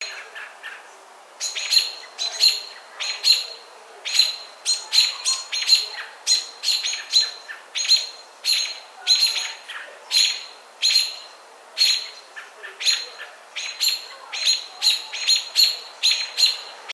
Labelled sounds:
American Robin (Turdus migratorius)
- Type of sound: alarm call
- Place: Gurnee, Lake County, Illinois, United States
- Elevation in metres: 240
- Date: 2017-07-14 20:20
- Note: Mobbing a male Cooper's Hawk that was resting high in the crown of a maple between townhouses. Not a happy group of birds!